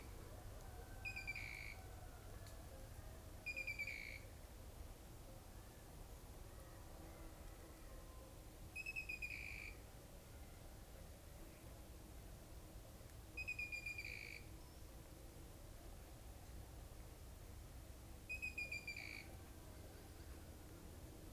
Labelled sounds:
'Maranhao-Piaui' Pygmy Tyrant (Myiornis sp)
- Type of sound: song
- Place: Fazenda Amelinha, Caxias, Maranhao, Brazil
- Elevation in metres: 120
- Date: 2012-08-17 06:47
- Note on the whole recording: Distance to mic. 5-7m, in trees directly overhead. Song after playback. Dry thick cerrado-like forest in gradation zone between caatinga and Amazonian forest types. Vocally similar to Eared Pygmy Tyrant, but paler underparts, subtle ear patch, and largely pale mandible. New Myiornis species, only confirmed the month prior to recording. Known (at least initially) as ‘Caxias’ Pygmy Tyrant